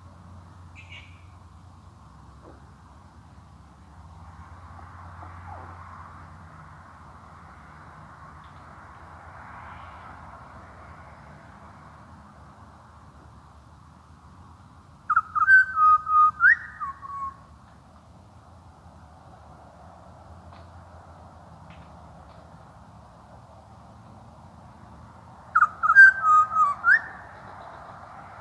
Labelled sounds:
Pied Butcherbird (Cracticus nigrogularis)
- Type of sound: dawn song